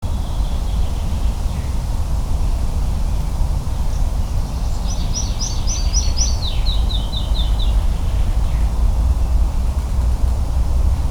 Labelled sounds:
Red-breasted Flycatcher (Ficedula parva)
- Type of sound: song
- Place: Cheboksary, gorod Cheboksary, Республика Чувашская - Чувашия, Russian Federation
- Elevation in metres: 190
- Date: 2016-05-14 10:30